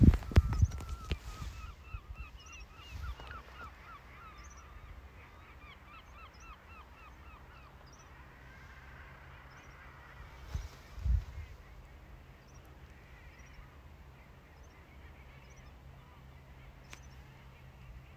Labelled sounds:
European Serin (Serinus serinus)
- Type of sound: flight call
- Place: Ynys Lawd, Ynys Môn, Cymru / South Stack, Isle of Anglesey, Wales, United Kingdom
- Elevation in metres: 100
- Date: 2023-05-27 06:56